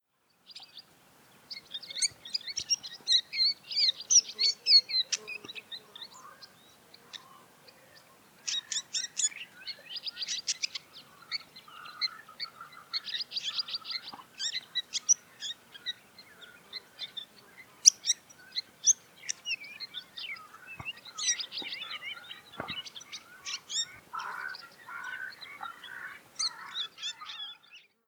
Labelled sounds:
Quailfinch (Ortygospiza atricollis)
- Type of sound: call
- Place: Klerksdorp, Southern DC, North West, South Africa
- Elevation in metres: 1400
- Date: 2019-04-27 08:30